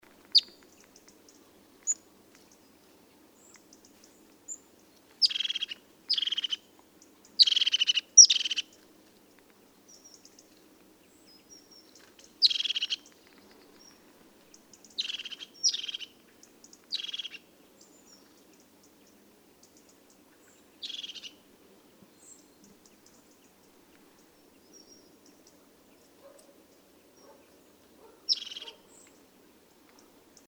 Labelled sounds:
European Crested Tit (Lophophanes cristatus)
- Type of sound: call
- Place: Navàs, El Bages, Catalunya, Spain
- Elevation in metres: 550
- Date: 2022-12-27 10:00